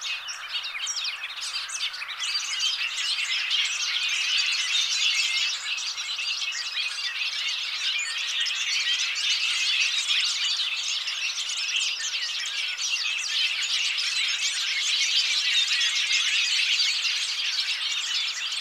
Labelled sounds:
Bobolink (Dolichonyx oryzivorus)
- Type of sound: song